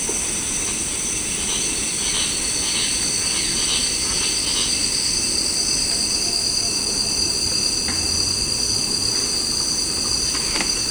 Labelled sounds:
Masked Tityra (Tityra semifasciata)
- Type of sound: song